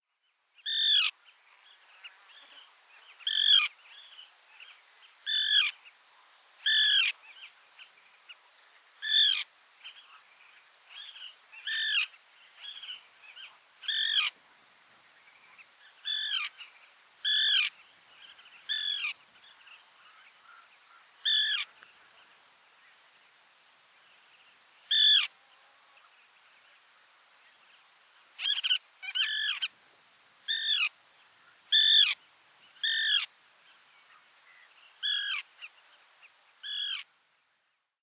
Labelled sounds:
Common Tern (Sterna hirundo)
- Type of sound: flight call
- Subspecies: hirundo
- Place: Kyzylkol lake, South Kazakhstan province, Kazakhstan
- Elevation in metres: 340
- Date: 2012-04-30 10:00